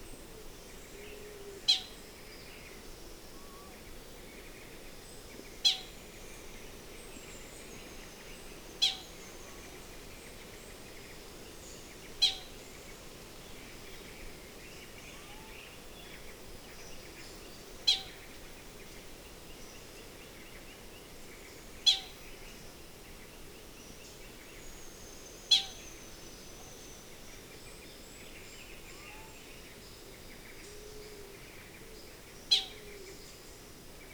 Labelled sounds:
Kinglet Manakin (Machaeropterus regulus)
- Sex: male
- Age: adult
- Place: Jequié, Bahia, Brazil
- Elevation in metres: 900
- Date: 2023-02-03 06:31